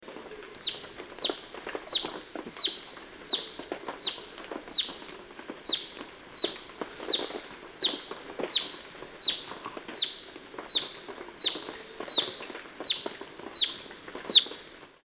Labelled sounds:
Mountain Mouse-warbler (Origma robusta)
- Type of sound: call
- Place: Arfak Mountains, Vogelkop, Papua, Indonesia
- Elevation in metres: 1400
- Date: 2014-12-24 17:35